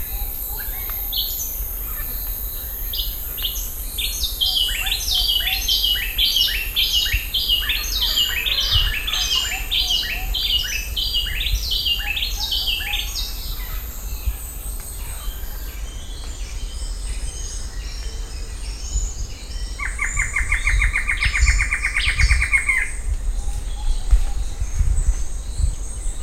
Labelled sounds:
Black-hooded Antshrike (Thamnophilus bridgesi)